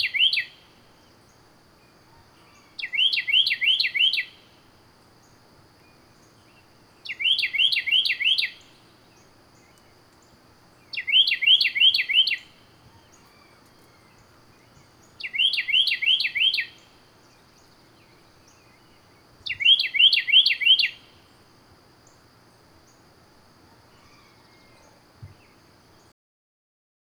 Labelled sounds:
Carolina Wren (Thryothorus ludovicianus)